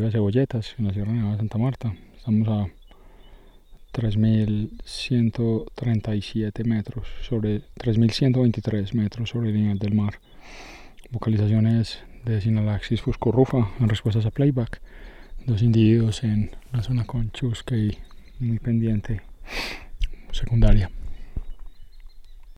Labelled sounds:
Rusty-headed Spinetail (Synallaxis fuscorufa)
- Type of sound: song